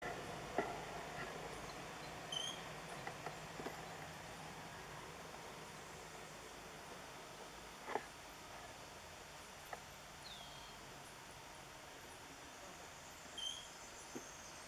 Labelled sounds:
Scale-crested Pygmy Tyrant (Lophotriccus pileatus)
- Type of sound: song
- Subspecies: squamaecrista
- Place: Libano, Tolima, Colombia
- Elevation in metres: 1700
- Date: 2014-05-18 16:30